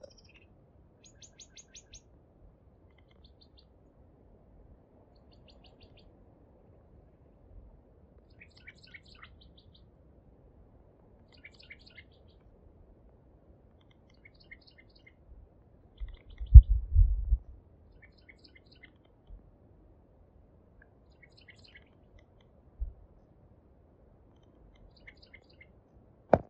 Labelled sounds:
Juniper Titmouse (Baeolophus ridgwayi)
- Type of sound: call, song
- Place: Hackberry, Mohave County, Arizona, United States
- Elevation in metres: 1800
- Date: 2021-04-05 11:00
- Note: there were 3 birds vocalizing, one giving a vocalization I would call a song, the other 2 calling, and at least one giving "wep, wep" calls reminiscent of Bewick's Wren